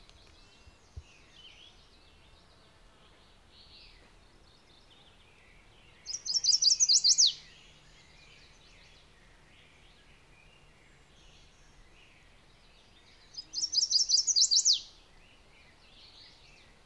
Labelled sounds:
Chestnut-sided Warbler (Setophaga pensylvanica)
- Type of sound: song
- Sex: male
- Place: Jordan River Road, Antrim County, Michigan, United States
- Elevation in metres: 280
- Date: 2017-06-07 09:30
- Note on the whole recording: No modification. Male singing from alder bushes near a swampy area of the river